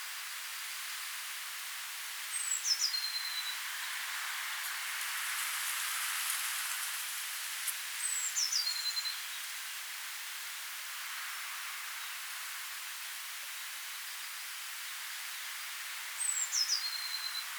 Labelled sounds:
Eurasian Blue Tit (Cyanistes caeruleus)
- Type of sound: song